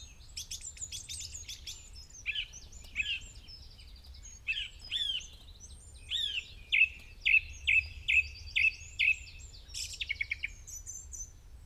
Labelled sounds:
Song Thrush (Turdus philomelos)
- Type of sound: song